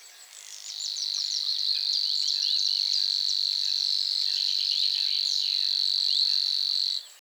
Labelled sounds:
Savi's Warbler (Locustella luscinioides)
- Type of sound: song
- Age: adult
- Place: Ammersee S, Binnensee, Landsberg (near Pähl), Oberbayern, Bayern, Germany
- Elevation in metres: 550
- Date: 2012-04-29 08:13
- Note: sings in dense reeds . Cut of a longer soundscape